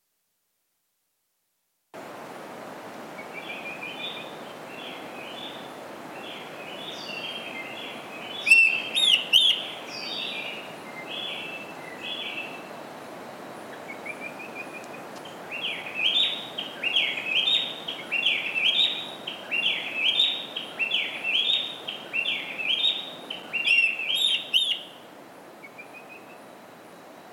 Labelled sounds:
Cundinamarca Antpitta (Grallaria kaestneri)
- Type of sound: song
- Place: Río Gazaunta cuenca alta, Miralindo, Medina, Cundinamarca, Colombia
- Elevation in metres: 1200
- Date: 1997-11-01